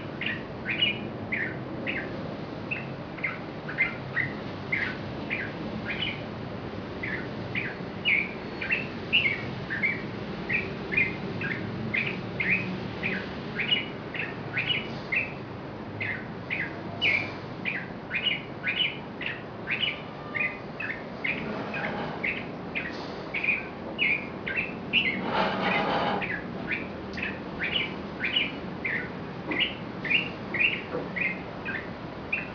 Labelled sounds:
Yellow-vented Bulbul (Pycnonotus goiavier)
- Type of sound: song